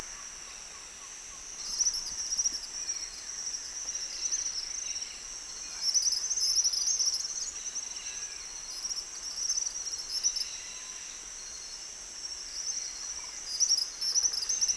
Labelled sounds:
Tropical Kingbird (Tyrannus melancholicus)
- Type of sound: song
- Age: adult
- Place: Soberania, Filadelfia, Manuripi, Departamento de Pando, Bolivia
- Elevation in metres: 300
- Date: 2022-09-20 06:43